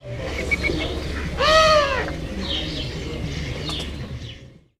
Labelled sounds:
Eurasian Collared Dove (Streptopelia decaocto)
- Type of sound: call
- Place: Massarosa (near Massaciuccoli), Provincia di Lucca, Toscana, Italy
- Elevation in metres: 0
- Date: 2019-05-11 12:55